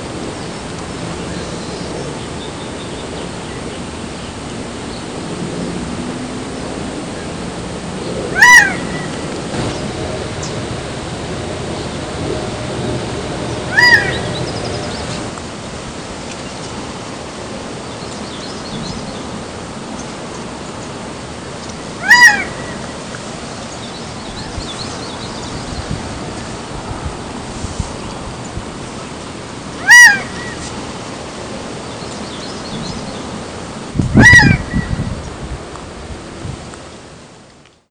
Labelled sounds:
Gambel's Quail (Callipepla gambelii)
- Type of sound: song